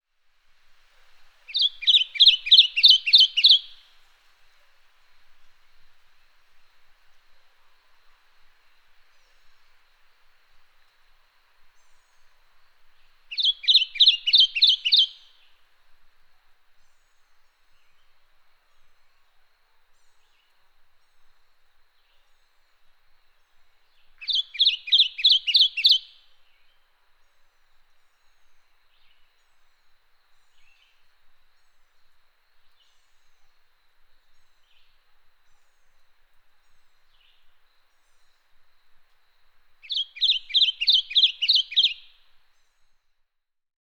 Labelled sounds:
Kentucky Warbler (Geothlypis formosa)
- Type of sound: song
- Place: Sewanee, Franklin County, Tennessee, United States
- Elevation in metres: 580
- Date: 2008-05-05 18:05